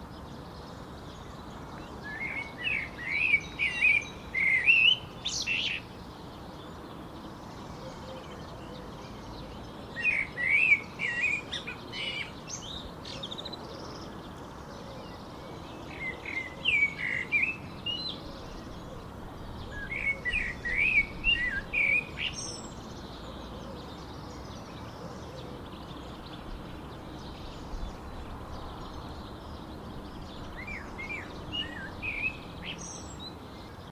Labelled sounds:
Common Blackbird (Turdus merula)
- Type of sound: song